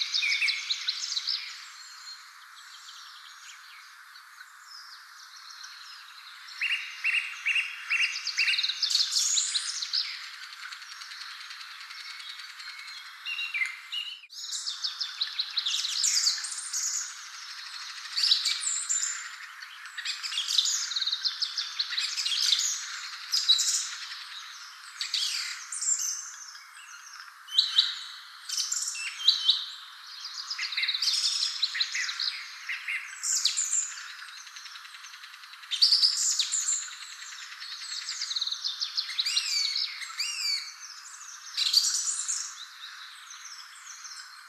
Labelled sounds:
Eurasian Jay (Garrulus glandarius)
- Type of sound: subsong